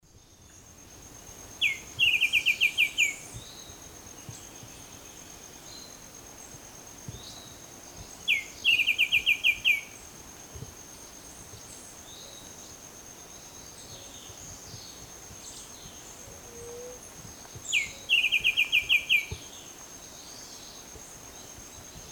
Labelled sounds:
White-winged Becard (Pachyramphus polychopterus)
- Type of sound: song
- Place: Pipeline Road, Panama
- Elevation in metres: 70
- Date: 2012-02-20